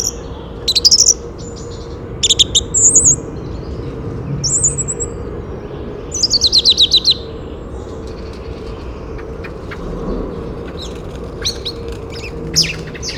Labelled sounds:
Song Thrush (Turdus philomelos)